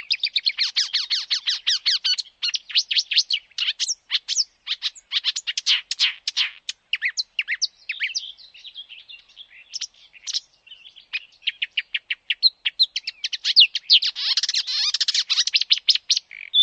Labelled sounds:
Marsh Warbler (Acrocephalus palustris)